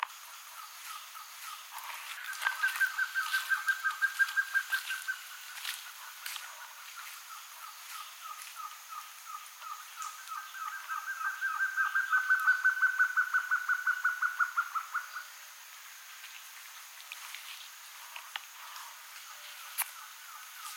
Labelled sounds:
Guianan Trogon (Trogon violaceus)
- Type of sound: call
- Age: adult
- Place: Potaro-Siparuni, Guyana
- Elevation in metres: 70
- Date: 2020-01-22 08:30
- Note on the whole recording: Calls from a single individual about 8 meters above ground, perched about 10 meters away. Female Green-backed Trogon heard faintly in the distance